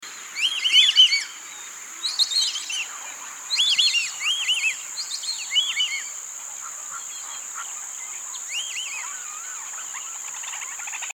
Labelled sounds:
White-faced Whistling Duck (Dendrocygna viduata)
- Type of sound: flight call
- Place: Lake Manyara National Park, road loop to lake, Babati, Arusha, Tanzania
- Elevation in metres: 950
- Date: 2017-10-31 09:03